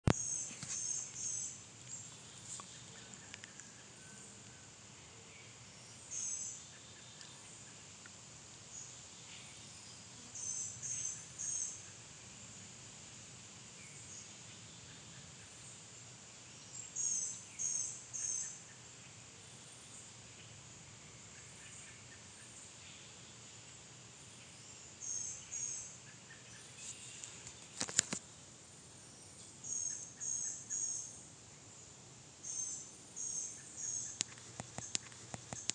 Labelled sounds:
Blue-grey Gnatcatcher (Polioptila caerulea)
- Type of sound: begging call
- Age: juvenile
- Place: Millbury, Worcester, Massachusetts, United States
- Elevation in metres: 180
- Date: 2013-06-08 01:00
- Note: ??Black-capped Chickadee Fledgling call? Been fooled by this bird before as it reminds me of a Blue-gray Gnatcatcher. Part of a moving flock and I could hear adult Black-capped Chickadees in it as well. Was never able to get a visual on any of them as they moved to cover I couldn't get to without some serious bush whacking and wasn't about to do it with all the flooding from yesterday